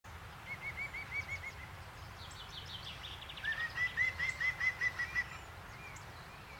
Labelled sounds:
Iberian Green Woodpecker (Picus sharpei)
- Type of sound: song
- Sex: female, male
- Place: río jándula, sierra de andújar, jaén, andalucía, Spain
- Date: 2017-05-16
- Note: El hábitat donde se ha registrado la grabación consiste en un bosque de montaña a baja altitud principalmente de pino y con un variado matorral mediterráneo. También hay un río que lo atraviesa y que en buena parte está jalonado de vegetación riparia